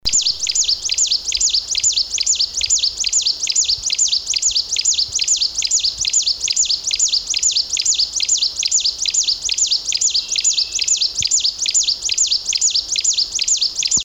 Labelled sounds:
Chinese Leaf Warbler (Phylloscopus yunnanensis)
- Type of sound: song
- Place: Wuling Shan Nature Reserve, Hebei Province, China
- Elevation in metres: 1550
- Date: 2011-06-01 07:46